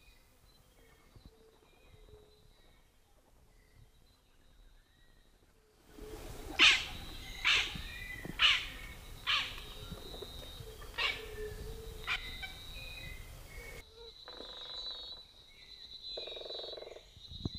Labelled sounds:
Pale-crested Woodpecker (Celeus lugubris)